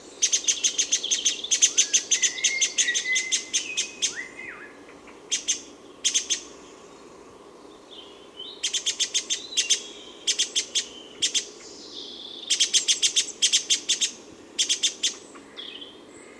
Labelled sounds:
Song Thrush (Turdus philomelos)
- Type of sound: alarm call
- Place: Jullouville, Manche, Normandie, France
- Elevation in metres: 100
- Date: 2022-06-15 22:30